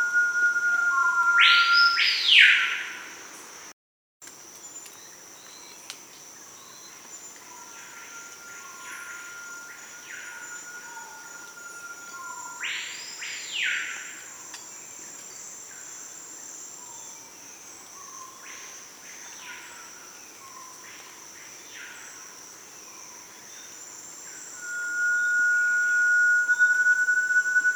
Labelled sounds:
Brazilian Tinamou (Crypturellus strigulosus)
- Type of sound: song